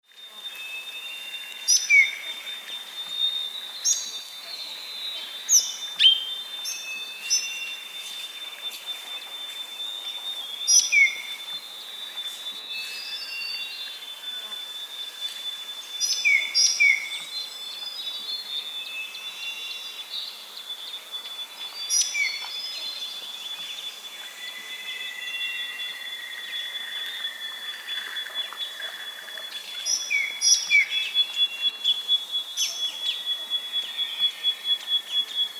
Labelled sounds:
Dusky Tit (Melaniparus funereus)
- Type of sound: call
- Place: Budongo Forest, Uganda
- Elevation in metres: 1100
- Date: 2015-03-13 10:33
- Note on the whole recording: Two very active individuals calling 5 meters from the ground. Habitat: secondary evergreen forest